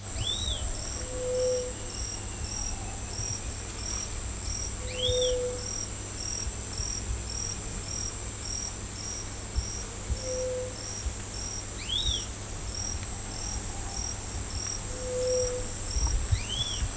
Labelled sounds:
Band-tailed Manakin (Pipra fasciicauda)
- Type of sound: call
- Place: Cocha Cashu Biological Station, Manu National Park, Peru
- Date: 2001-09-20